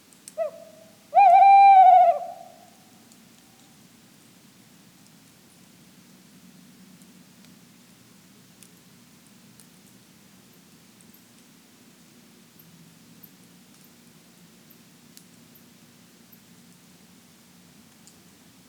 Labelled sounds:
Tawny Owl (Strix aluco)
- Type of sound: song